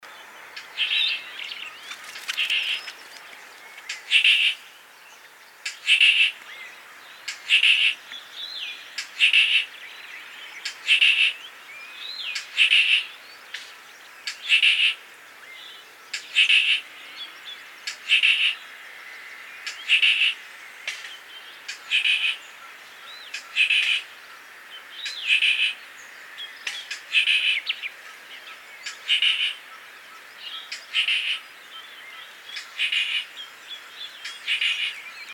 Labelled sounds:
Southern Boubou (Laniarius ferrugineus)
- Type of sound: song
- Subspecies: ferrugineus
- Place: Kirstenbosch Botanical Garden, Cape Town, Western Cape, South Africa
- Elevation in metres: 130
- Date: 2019-10-17 07:46